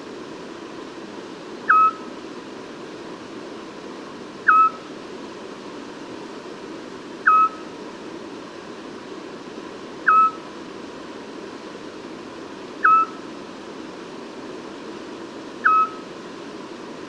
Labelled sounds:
Eurasian Scops Owl (Otus scops)
- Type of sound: song